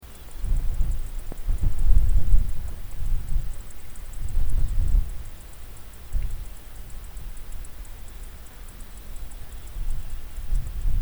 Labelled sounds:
Lesser Grey Shrike (Lanius minor)
- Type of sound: call
- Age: juvenile
- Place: Atessa, Provincia di Chieti, Abruzzo, Italy
- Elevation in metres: 240
- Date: 2019-08-18 18:20